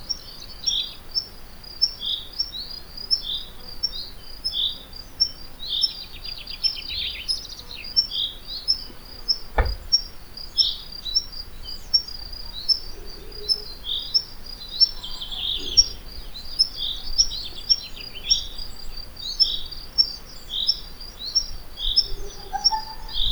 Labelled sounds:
Tree Pipit (Anthus trivialis)
- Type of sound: alarm call
- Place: Garniga Terme, Provincia di Trento, Trentino-Alto Adige, Italy
- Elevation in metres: 1500
- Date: 2018-06-25 12:26